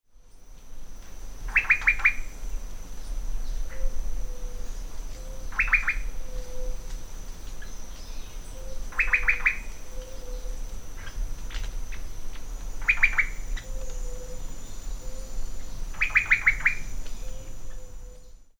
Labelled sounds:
Whiskered Wren (Pheugopedius mystacalis)
- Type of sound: call
- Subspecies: mystacalis
- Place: Los Ríos: Jauneche, Ecuador
- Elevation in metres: 70